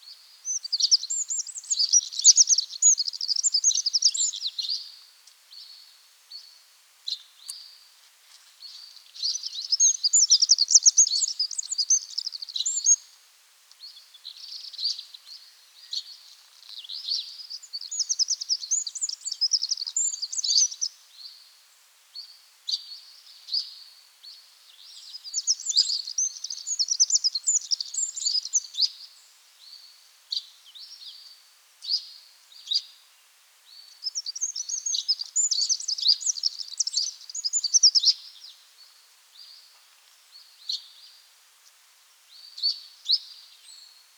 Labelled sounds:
Eurasian Wren (Troglodytes troglodytes)
- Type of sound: song